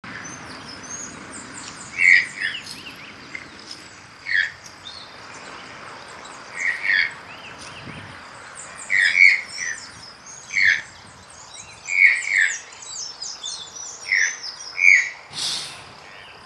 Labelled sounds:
Channel-billed Toucan (Ramphastos vitellinus)
- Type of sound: song
- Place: Estrada da Graciosa, Paraná state, Brazil
- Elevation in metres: 850
- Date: 2017-11-07 09:58